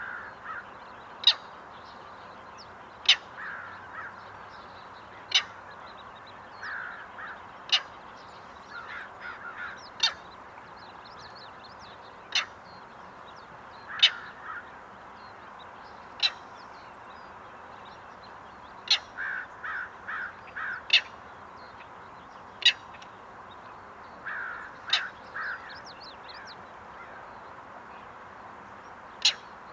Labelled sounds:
Ridgway's Rail (Rallus obsoletus)
- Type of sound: call